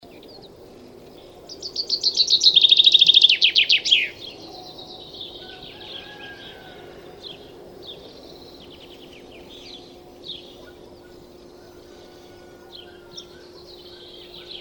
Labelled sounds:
Common Chaffinch (Fringilla coelebs)
- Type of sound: song
- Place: Trebisacce, Provincia di Cosenza, Calabria, Italy
- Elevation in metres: 260
- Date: 2016-07-05 06:18